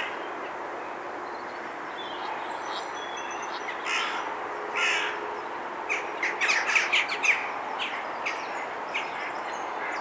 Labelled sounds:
Egyptian Goose (Alopochen aegyptiaca)